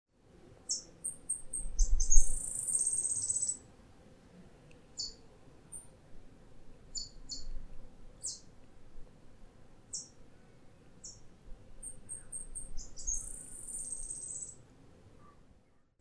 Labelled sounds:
Gansu Leaf Warbler (Phylloscopus kansuensis)
- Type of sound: call, song
- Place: Xining Qinghai province, China
- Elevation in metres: 2400
- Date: 2010-06-17